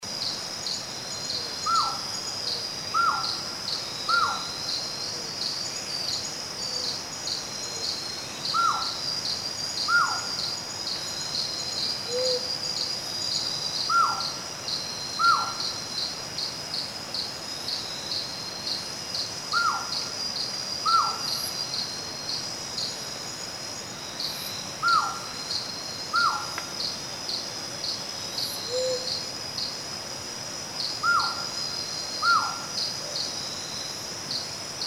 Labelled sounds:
Makira Honeyeater (Meliarchus sclateri)
- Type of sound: call
- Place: lower Baranaigasi Ridge, Makira, Solomon Islands
- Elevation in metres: 350
- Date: 2006-12-09 05:40
- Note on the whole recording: Not seen. Tape ref. A 519-552, 584-608